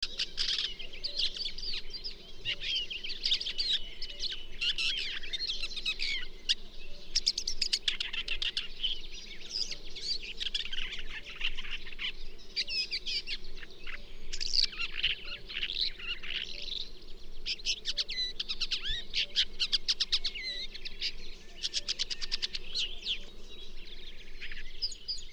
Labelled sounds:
Woodchat Shrike (Lanius senator)
- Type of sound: song
- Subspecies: niloticus
- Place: Kakheti, Georgia
- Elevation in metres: 360
- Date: 2009-06-01 09:30